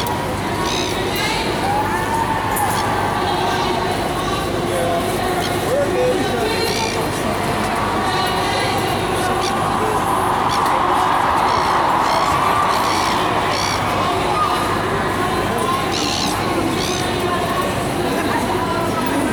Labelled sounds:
Silver Gull (Chroicocephalus novaehollandiae)
- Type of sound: call